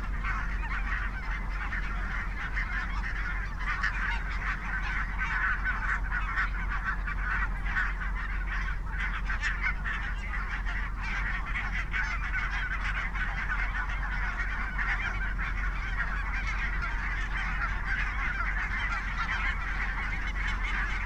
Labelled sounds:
Barnacle Goose (Branta leucopsis)